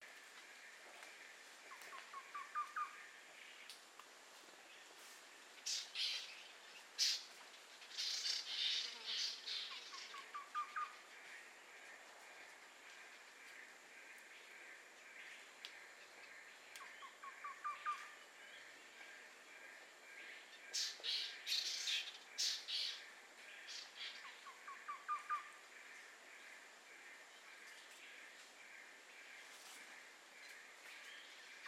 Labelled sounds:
Orange-breasted Trogon (Harpactes oreskios)
- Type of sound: song
- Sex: male
- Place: Thailand
- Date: 2023-03-21 08:00